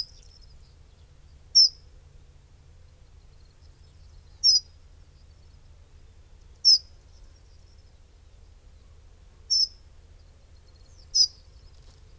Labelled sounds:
Dunnock (Prunella modularis)
- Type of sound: call